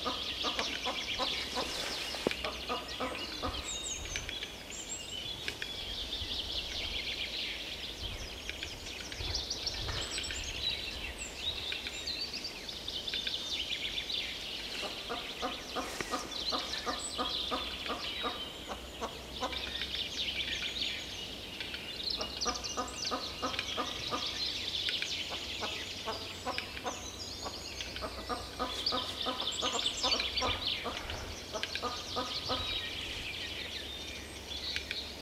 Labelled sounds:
Western Capercaillie (Tetrao urogallus)